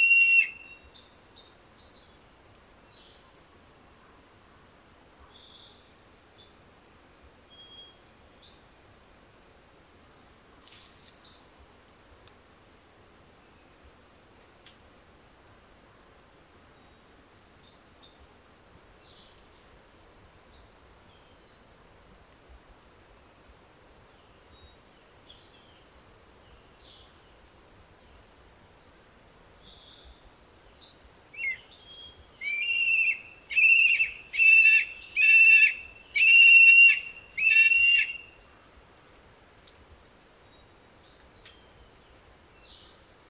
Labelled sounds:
Black-and-chestnut Eagle (Spizaetus isidori)
- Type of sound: call